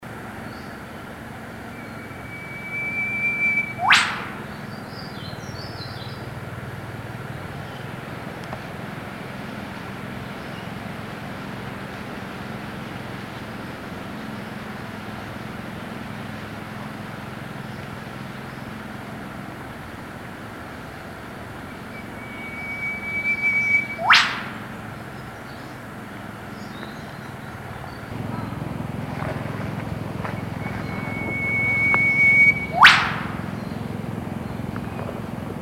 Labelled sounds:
Eastern Whipbird (Psophodes olivaceus)
- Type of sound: song
- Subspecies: olivaceus
- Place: Queensland: Brisbane Forest Park, ca. 20 km W Brisbane, Australia
- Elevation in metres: 130
- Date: 2006-11-17 11:40
- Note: Tape ref. A 179-183, 197